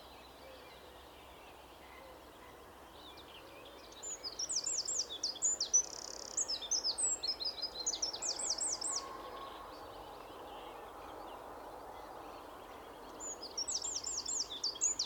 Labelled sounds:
Eurasian Wren (Troglodytes troglodytes)